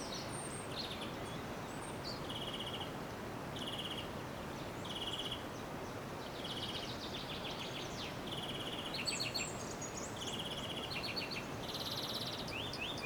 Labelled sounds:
European Greenfinch (Chloris chloris)